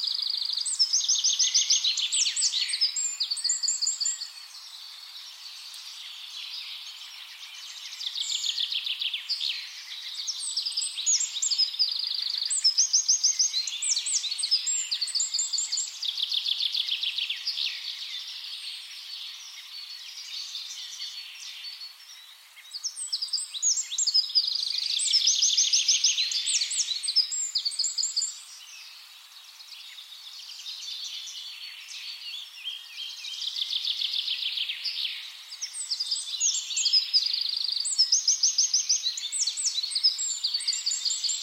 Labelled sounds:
Eurasian Wren (Troglodytes troglodytes)
- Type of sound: song